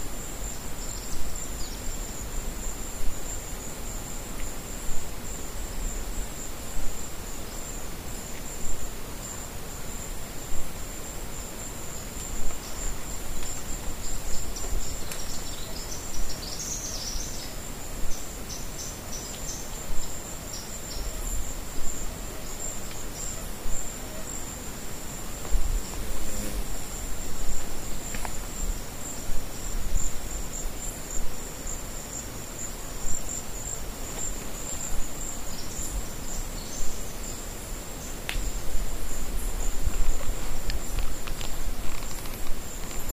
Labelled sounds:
Sick's Swift (Chaetura meridionalis)
- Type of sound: song